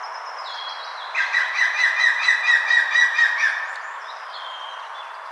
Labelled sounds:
European Green Woodpecker (Picus viridis)
- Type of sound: call
- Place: Gålö, Stockholm County, Sweden
- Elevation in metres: 10
- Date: 2019-05-12 08:30